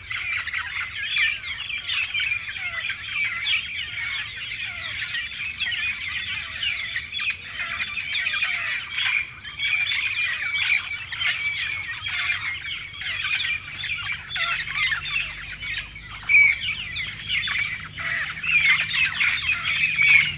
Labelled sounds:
Red-lored Amazon (Amazona autumnalis)
- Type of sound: call